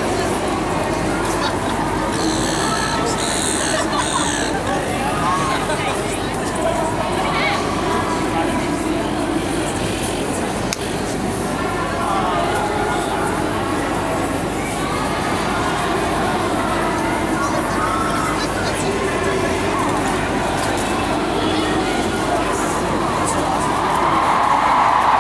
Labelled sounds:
Silver Gull (Chroicocephalus novaehollandiae)
- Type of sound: call